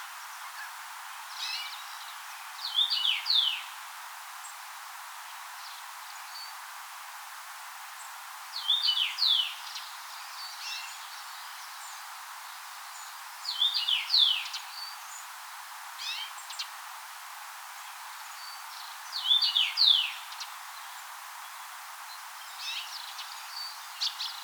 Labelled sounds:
Common Rosefinch (Carpodacus erythrinus)
- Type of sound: song